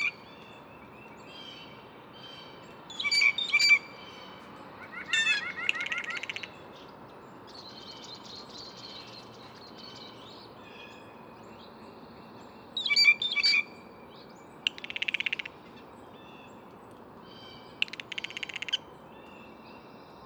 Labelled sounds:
Blue Jay (Cyanocitta cristata)
- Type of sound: call